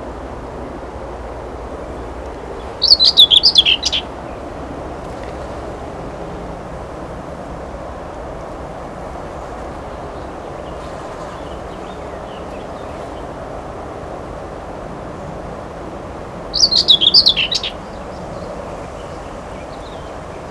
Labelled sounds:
Common Whitethroat (Curruca communis)
- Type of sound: song